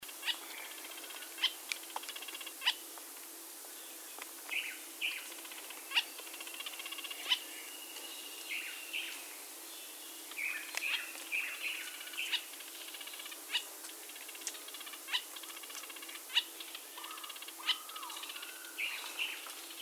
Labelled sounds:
Rufous-capped Spinetail (Synallaxis ruficapilla)
- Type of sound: call, song
- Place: Parque Estatal Carlos Botelho, Sao Paulo state, Brazil
- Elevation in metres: 750
- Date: 2006-11-01 10:50
- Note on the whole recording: Response to playback. From low at roadside bank. Humid upper-Tropical zone forest